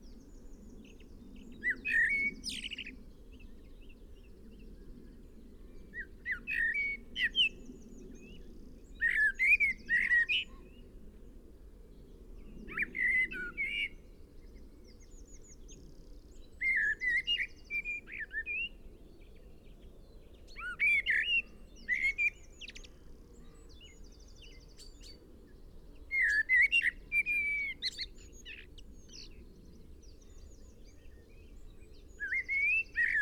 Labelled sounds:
Common Blackbird (Turdus merula)
- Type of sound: song